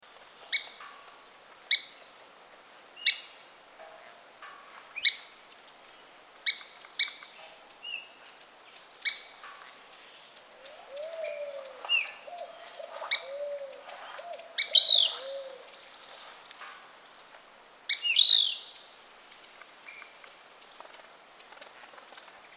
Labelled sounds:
Couch's Kingbird (Tyrannus couchii)
- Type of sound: call, song
- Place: Cañon del Sumidero, Chiapas, Mexico
- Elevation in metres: 1200
- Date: 2015-03-21 06:43